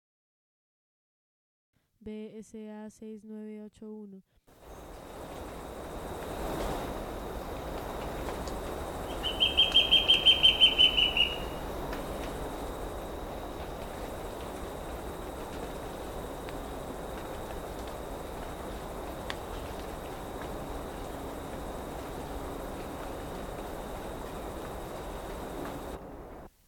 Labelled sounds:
Western Fire-eye (Pyriglena maura)